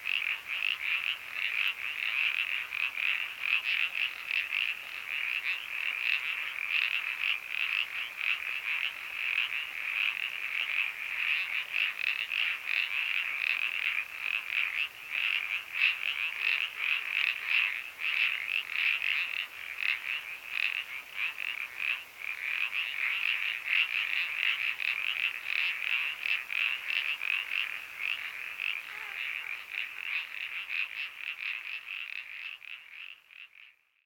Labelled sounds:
Iberian parsley frog (Pelodytes ibericus)
- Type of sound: advertisement call